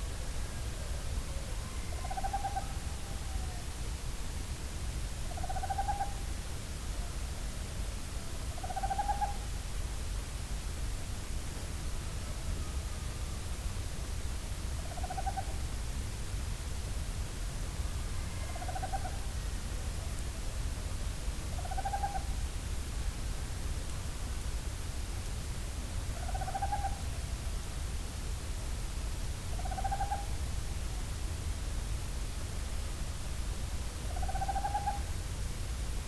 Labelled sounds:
Tropical Screech Owl (Megascops choliba)
- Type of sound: song